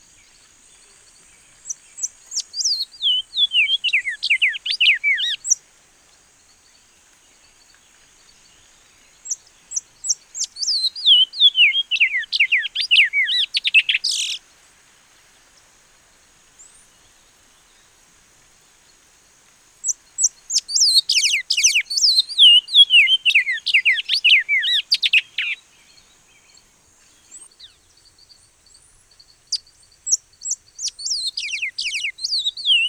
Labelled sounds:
Black-billed Seed Finch (Sporophila atrirostris)
- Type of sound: song